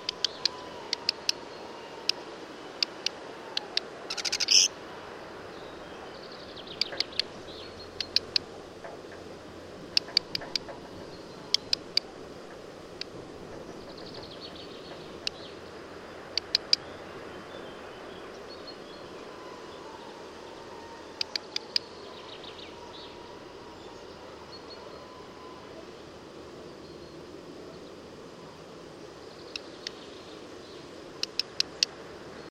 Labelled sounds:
Black Redstart (Phoenicurus ochruros)
- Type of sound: call